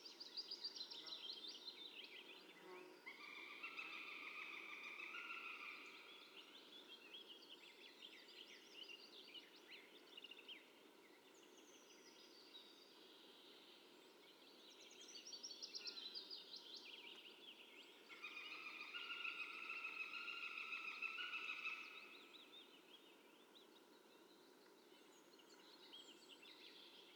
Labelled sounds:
Northern Goshawk (Accipiter gentilis)
- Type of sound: call